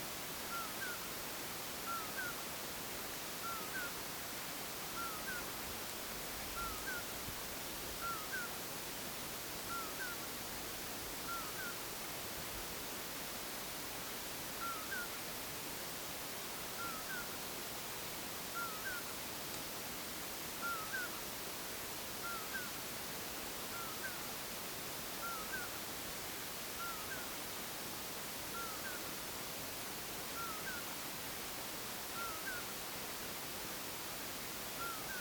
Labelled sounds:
Common Poorwill (Phalaenoptilus nuttallii)
- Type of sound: song